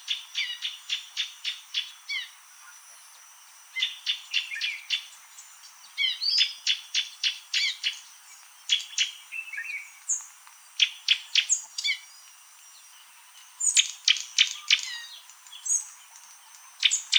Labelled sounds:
Grey-backed Camaroptera (Camaroptera brevicaudata)